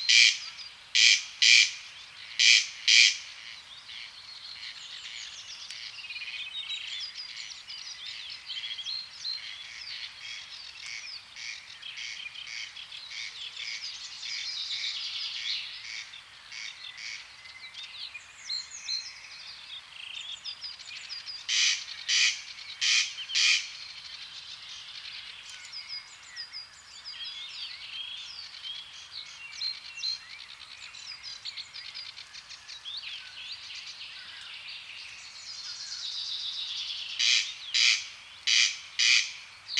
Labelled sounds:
Corn Crake (Crex crex)
- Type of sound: song